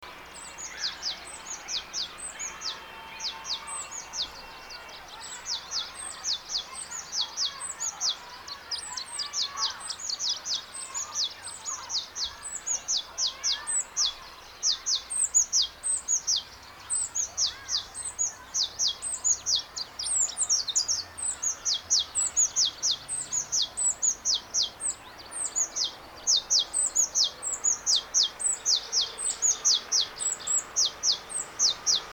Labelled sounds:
African Blue Tit (Cyanistes teneriffae)
- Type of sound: song
- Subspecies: teneriffae
- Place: Embalse de Valle Molina, Tenerife, Canary Islands, Spain
- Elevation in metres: 400
- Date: 2010-03-10 12:48
- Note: Full song of a male